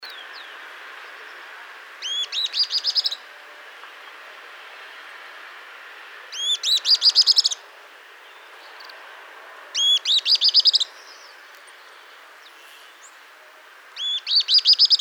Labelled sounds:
Rusty-fronted Canastero (Asthenes ottonis)
- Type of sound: song
- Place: Lagunas de Huacarpay, Cusco, Peru
- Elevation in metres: 2800
- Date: 2011-11-12 11:18
- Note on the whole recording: Response to playback from the same bird as XC91313. Bird was perched in open about 1.5m up upslope from the restaurant; open branch of a shrub. Wings slightly fanned, body shook as it sang. During cut, bird changed perches